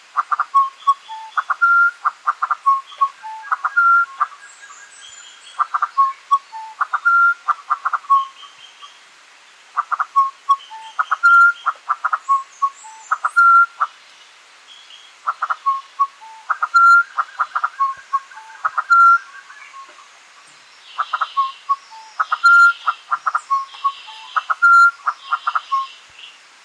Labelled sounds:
Song Wren (Cyphorhinus phaeocephalus)
- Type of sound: song
- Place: Buenaventura Reserve, El Oro, Ecuador
- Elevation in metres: 600
- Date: 2014-03-06 09:00